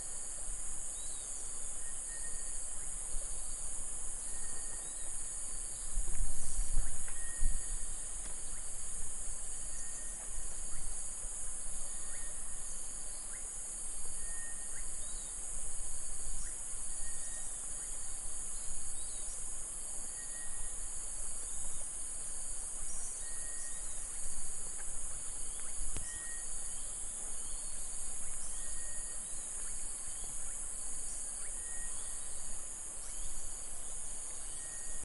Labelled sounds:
Cinereous Tinamou (Crypturellus cinereus)
- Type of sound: song